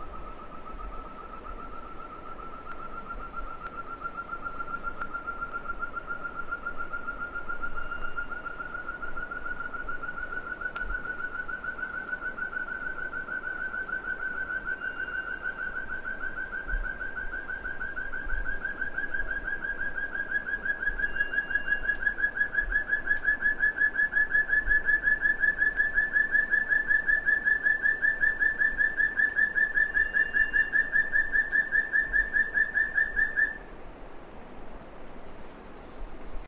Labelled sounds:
Barred Antthrush (Chamaeza mollissima)
- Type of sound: song